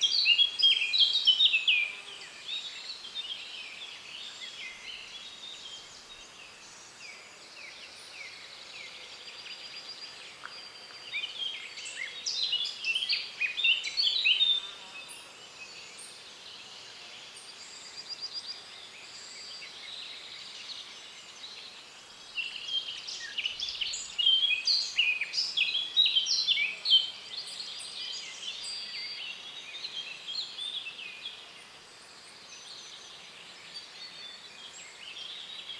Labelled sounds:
Eurasian Blackcap (Sylvia atricapilla)
- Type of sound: song